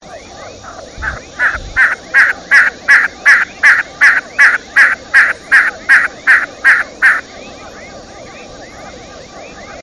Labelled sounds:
Giant Snipe (Gallinago undulata)
- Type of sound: song
- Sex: female
- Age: adult, nestling
- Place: Rio Meia Ponte - GoiÂnia, Brazil
- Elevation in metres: 790
- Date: 2022-12-08 18:30